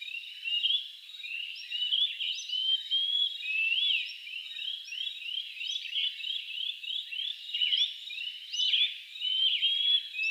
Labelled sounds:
Greater Pewee (Contopus pertinax)
- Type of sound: dawn song